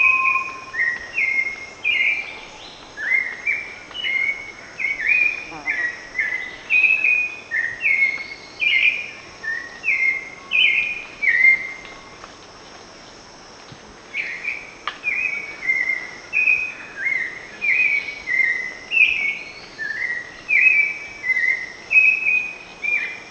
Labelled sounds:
Hauxwell's Thrush (Turdus hauxwelli)
- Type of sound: song